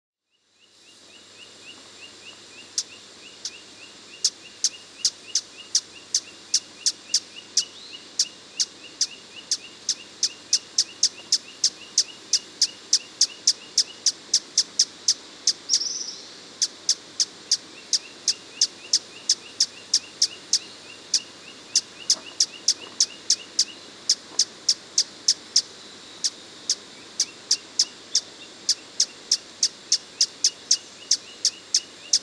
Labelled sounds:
Rufous-tailed Hummingbird (Amazilia tzacatl)
- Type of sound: call
- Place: Summit ponds, Panama canal area, Panama
- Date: 2015-02-25 16:00